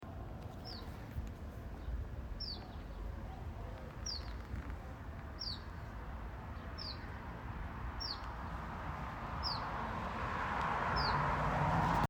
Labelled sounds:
Iberian Chiffchaff (Phylloscopus ibericus)
- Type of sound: call
- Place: Fuerteventura (near Costa Calma), Las Palmas, Canarias, Spain
- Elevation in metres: 10
- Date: 2021-03-13 10:00